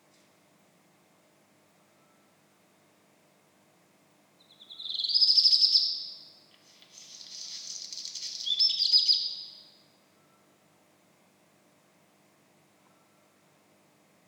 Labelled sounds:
Black Redstart (Phoenicurus ochruros)
- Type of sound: song